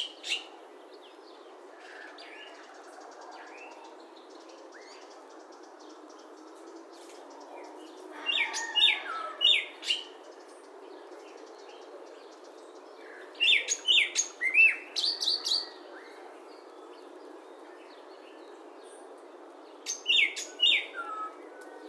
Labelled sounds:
Blue Mockingbird (Melanotis caerulescens)
- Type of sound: song